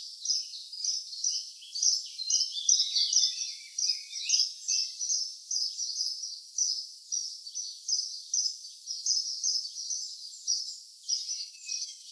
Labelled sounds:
House Sparrow (Passer domesticus)
- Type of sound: call